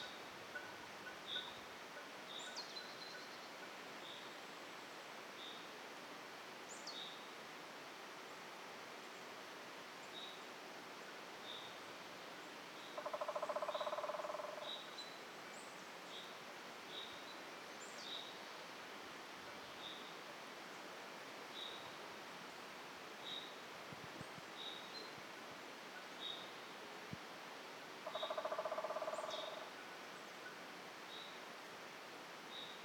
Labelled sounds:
White-backed Woodpecker (Dendrocopos leucotos)
- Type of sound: drumming